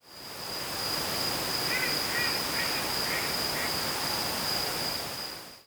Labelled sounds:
Mallard (Anas platyrhynchos)
- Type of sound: flight call
- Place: Santa Maria, Mato Santo Espírito(near Tavira), Tavira, Faro, Portugal
- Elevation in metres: 30
- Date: 2019-10-02 04:03
- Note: NFC Remote station (records made during the night to detect nocturnal migrant birds) Recording setup: Zoom H1n Windscreen: Zoom WSU-1 File format: WAV 48000Hz 24bits Sound analysis software: I use Audacity to extract and edit calls